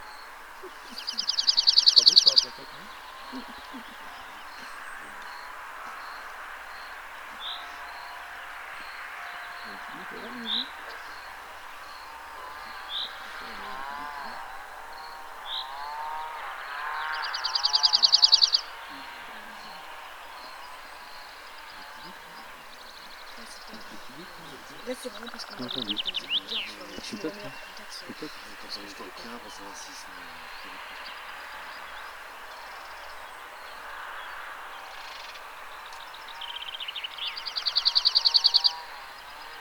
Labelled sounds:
Cirl Bunting (Emberiza cirlus)
- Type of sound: song
- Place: Brissac, Hérault, Occitanie, France
- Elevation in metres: 180
- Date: 2019-05-17 09:00
- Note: Tascam DR05 & Wildtronics parabole